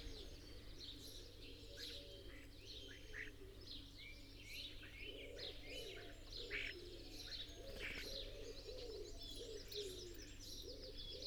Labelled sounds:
Common Starling (Sturnus vulgaris)
- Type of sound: call